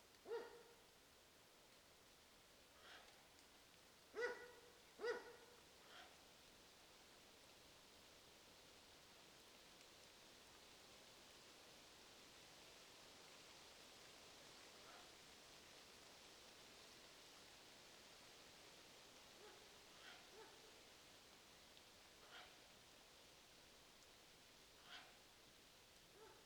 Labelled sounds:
Ural Owl (Strix uralensis)